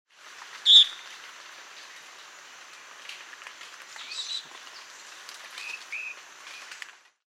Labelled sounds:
Yellow-bellied Bulbul (Alophoixus phaeocephalus)
- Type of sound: call
- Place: Danum Valley Field Centre, Danum Valley, Sabah, Borneo, Malaysia
- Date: 2017-02-17 13:30
- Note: call and soft calls